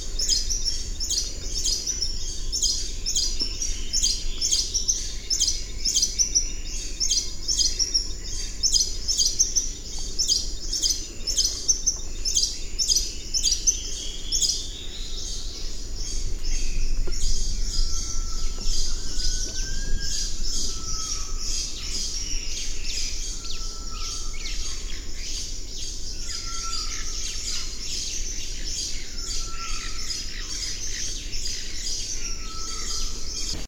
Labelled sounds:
Long-tailed Hermit (Phaethornis superciliosus)
- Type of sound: song